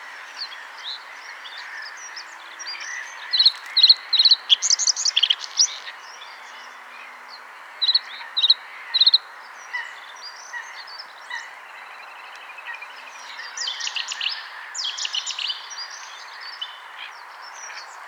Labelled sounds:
Bluethroat (Luscinia svecica)
- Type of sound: song
- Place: Trappes, Yvelines, Île-de-France, France
- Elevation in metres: 160
- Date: 2018-03-24 08:00